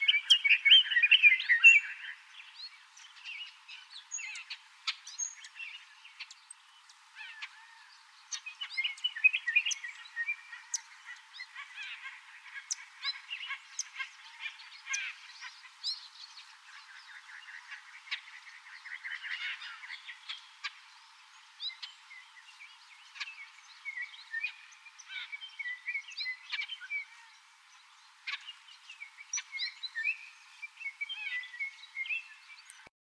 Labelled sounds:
Scott's Oriole (Icterus parisorum)